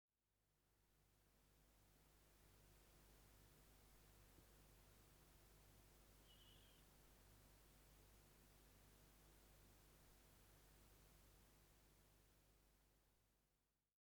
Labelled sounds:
Water Rail (Rallus aquaticus)
- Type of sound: nocturnal flight call
- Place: Rùm, Highland Council, Scotland, United Kingdom
- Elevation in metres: 10
- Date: 2022-03-25 21:57